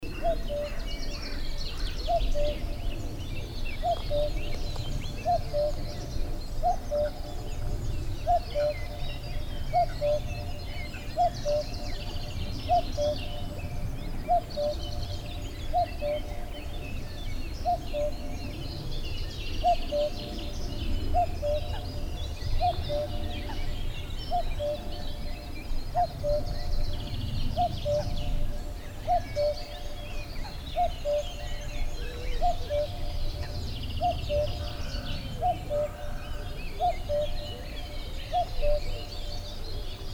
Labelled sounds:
Common Cuckoo (Cuculus canorus)
- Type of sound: song
- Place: Büsingen, Rhyhölzle, Switzerland
- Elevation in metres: 400
- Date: 2014-04-20 07:00